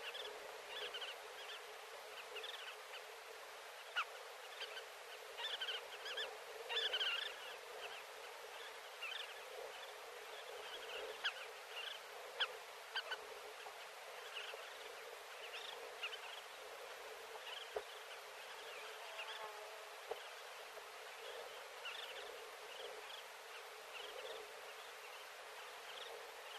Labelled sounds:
Collared Pratincole (Glareola pratincola)